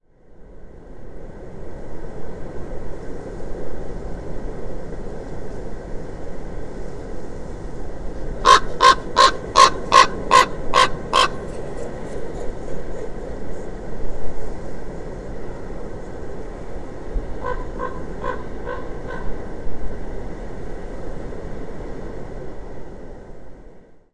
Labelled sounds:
Northern Raven (Corvus corax)
- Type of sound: call, flight call
- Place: Landsort, Nynäshamn Municipality, Stockholms län, Sweden
- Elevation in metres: 10
- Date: 2021-09-18 07:00